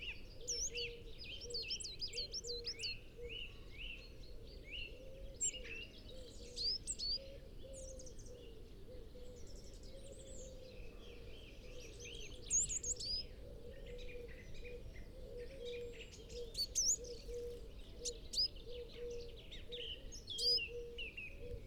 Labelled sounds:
Coal Tit (Periparus ater)